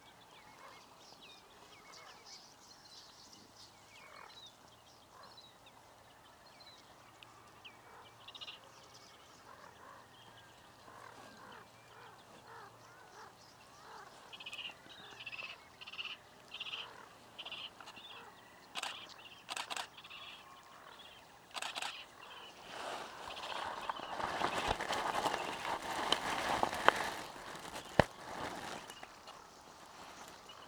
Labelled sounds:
Tufted Duck (Aythya fuligula)
- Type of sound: call